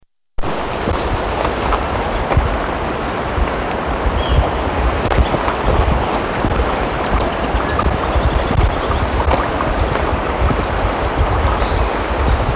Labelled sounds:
Yellow-rumped Antwren (Euchrepomis sharpei)
- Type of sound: Song
- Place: San Pedro, Manu Road, Cusco, Peru
- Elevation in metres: 1380
- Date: 2004-09-27 15:00